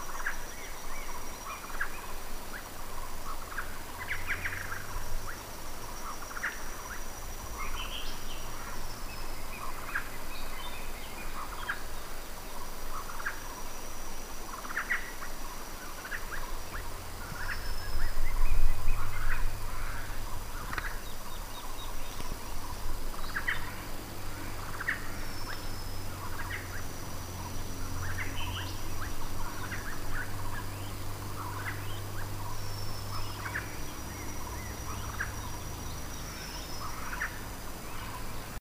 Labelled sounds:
Collared Babbler (Gampsorhynchus torquatus)
- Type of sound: call